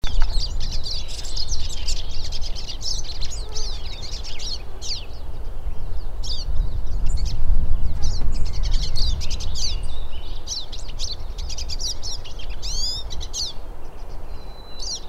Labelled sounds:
Pine Siskin (Spinus pinus)
- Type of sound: song
- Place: Calico Trailhead, San Juan NF, Dolores County, Colorado, United States
- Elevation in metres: 3100
- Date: 2016-06-24 10:25